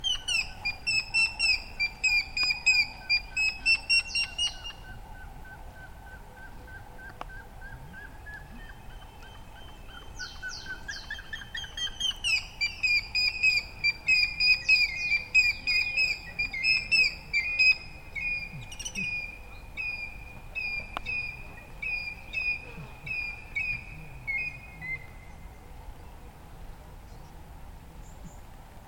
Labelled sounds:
African Grey Hornbill (Lophoceros nasutus)
- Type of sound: call
- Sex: male
- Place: Manyoni, Singida, Tanzania
- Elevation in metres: 1400
- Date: 2014-07-12 07:40
- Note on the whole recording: 2 males responding to each other in early morning